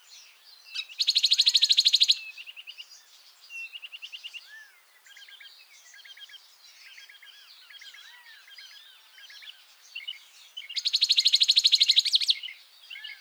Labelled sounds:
Canyon Towhee (Melozone fusca)
- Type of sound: song